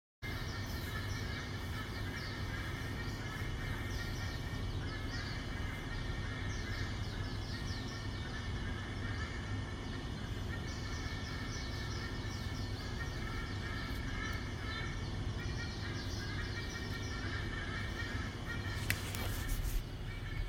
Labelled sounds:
White-bellied Sea Eagle (Haliaeetus leucogaster)
- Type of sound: dawn song
- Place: Blk 55 (near Singapore), Singapore
- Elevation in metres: 20
- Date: 2020-02-01 06:48
- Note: I have been hearing this bird(s) call for the past month before dawn, and have been told it may be the Pied Hornbill? I have not been able to see the bird as it is still dark, but the call is coming from large trees in SAF training ground. Mystery solved: I have been informed by Marc Anderson that this is the call of the White-bellied Sea Eagle (Haliaeetus leucogaster). Thanks again Marc